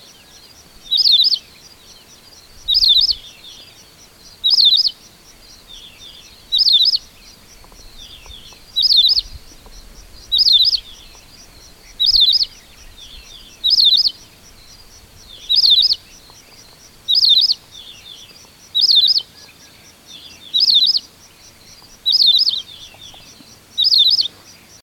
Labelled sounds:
Many-colored Chaco Finch (Saltatricula multicolor)
- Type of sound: song